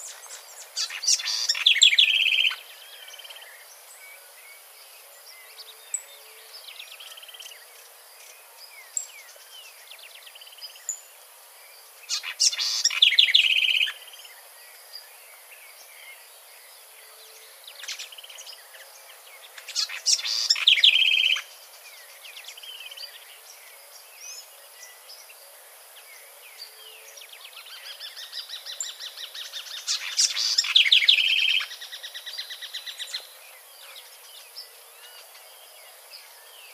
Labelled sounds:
House Wren (Troglodytes aedon)
- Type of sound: song
- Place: Serra do Cipo, Minas Gerais, Brazil
- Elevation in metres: 950
- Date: 2016-09-29 07:30